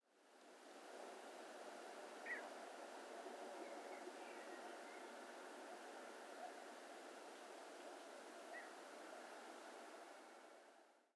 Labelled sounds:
Little Bittern (Ixobrychus minutus)
- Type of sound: flight call, nocturnal flight call
- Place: Tychy Hetmańska (near Tychy), Tychy, śląskie, Poland
- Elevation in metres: 260
- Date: 2021-05-27 03:16